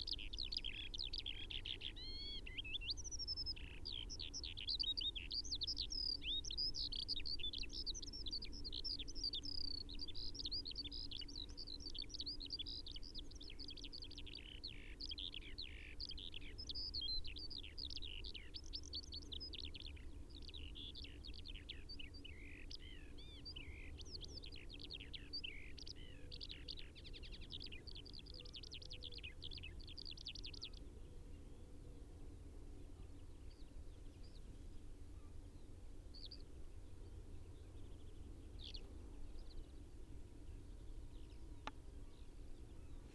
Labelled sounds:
Eurasian Skylark (Alauda arvensis)
- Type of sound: song